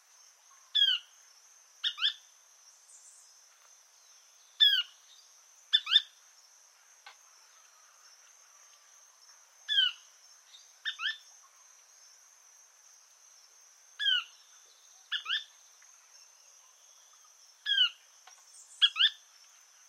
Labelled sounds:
Plain-crowned Spinetail (Synallaxis gujanensis)
- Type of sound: song
- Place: Villa Rica area, Pasco (Hacienda Carmen), Peru
- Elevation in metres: 1600
- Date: 2015-06-07 16:30